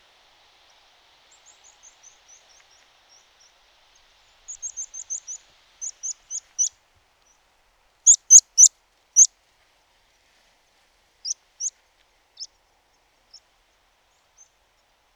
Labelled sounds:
Meadow Pipit (Anthus pratensis)
- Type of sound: call, flight call
- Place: Sandemar, Österhaninge, Södermanland, Sweden
- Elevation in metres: 0
- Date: 2019-10-13 09:00
- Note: Recorded: General observations: Pasture near a shallow sea bay. A couple of Meadow Pipits fly by while calling. Sound classification and rendering: NatureGuides, 2020, Birds of Western Palearctic; Svensson, Mullarney and Zetterström, 2009, Collins Bird Guide, Second Edition, HarperCollinsPublishers Recording equipment: Wildtronics Pro Mini Parabolic, Mini Stereo PIP Microphone, Zoom H5 Recorder